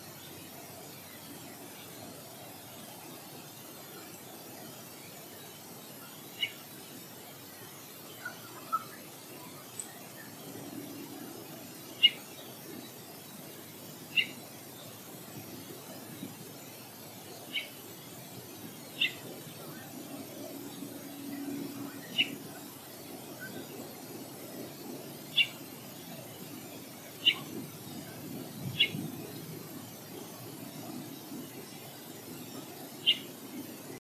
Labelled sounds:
Eurasian Tree Sparrow (Passer montanus)